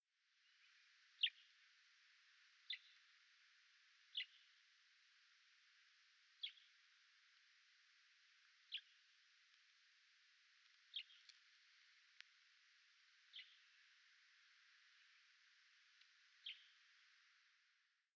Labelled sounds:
Rufous-banded Miner (Geositta rufipennis)
- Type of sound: begging call, call
- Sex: male
- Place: Caracoles de Villavicencio, Las Heras, Mendoza, Argentina
- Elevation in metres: 2200
- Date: 2018-09-17 11:30
- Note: The bird was foraging on the ground, walking confident with my presence so I did can record it